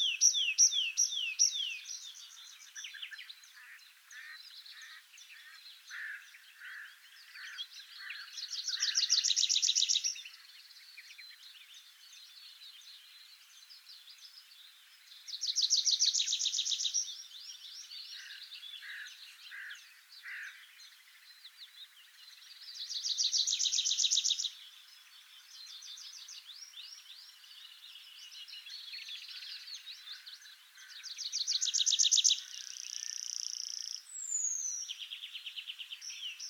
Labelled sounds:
Tree Pipit (Anthus trivialis)
- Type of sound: song